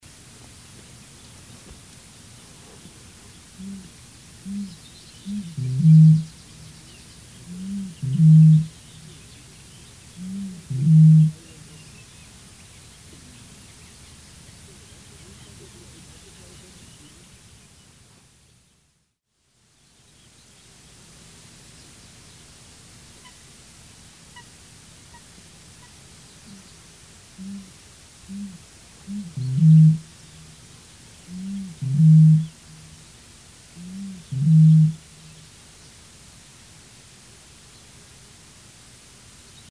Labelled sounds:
Eurasian Bittern (Botaurus stellaris)
- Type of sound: song
- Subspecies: stellaris
- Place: Grenen, Skagen, Denmark
- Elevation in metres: 0
- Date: 2017-05-23 08:56
- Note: Interval of 4 minutes between the two song bouts cut out